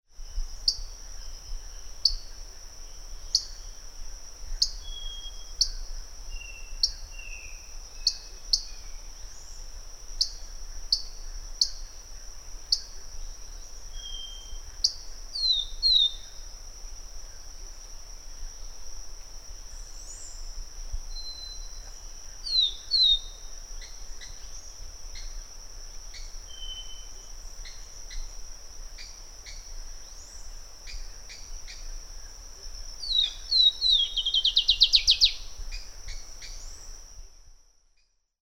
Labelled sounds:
Buff-rumped Warbler (Myiothlypis fulvicauda)
- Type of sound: call, song
- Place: Reserva Mangaloma, Pichincha, Ecuador
- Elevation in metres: 720
- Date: 2012-07-10 07:28
- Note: Call notes & one short song phrase at the end. Foraging beside a trail at forest edge about 100m from a stream